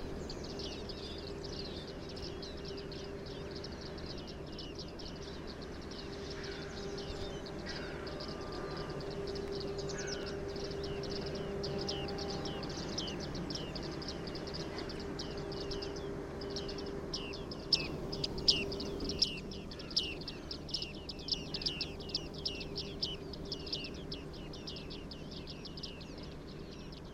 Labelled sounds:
Bearded Reedling (Panurus biarmicus)
- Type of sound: call